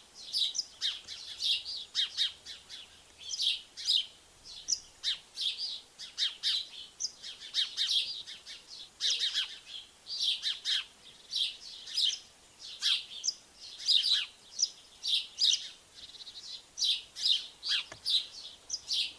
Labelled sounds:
House Sparrow (Passer domesticus)